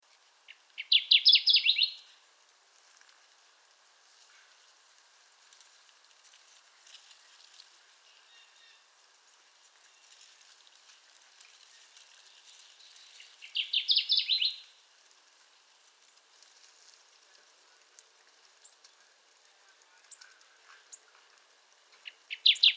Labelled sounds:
Kirtland's Warbler (Setophaga kirtlandii)
- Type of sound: song
- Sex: male
- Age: adult
- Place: Curtis & Kobbs Rd, Michigan, United States
- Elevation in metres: 240
- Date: 2023-05-17 11:06
- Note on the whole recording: probably the same bird as No 2 of 0749 hours this morning